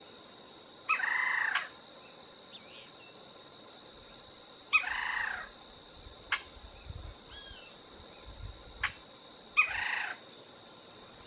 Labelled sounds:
Lineated Woodpecker (Dryocopus lineatus)
- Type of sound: call
- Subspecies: lineatus
- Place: Serrania de la Macarena, Caño Cristales, Colombia
- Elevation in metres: 220
- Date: 2016-02-19 14:00